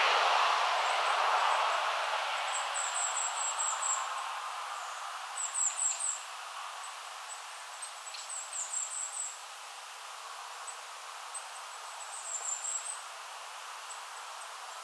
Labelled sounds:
Goldcrest (Regulus regulus)